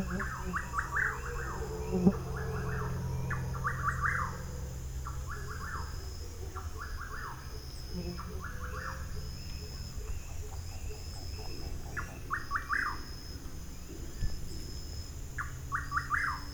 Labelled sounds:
Rufous Nightjar (Antrostomus rufus)